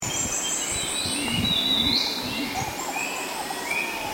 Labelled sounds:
Pink-bellied Imperial Pigeon (Ducula poliocephala)
- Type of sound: song
- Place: Negros; Patag, Philippines
- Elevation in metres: 850
- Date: 2010-05-13